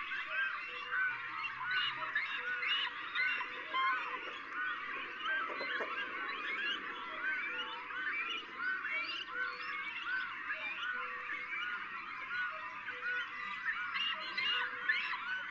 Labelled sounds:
Great Cormorant (Phalacrocorax carbo)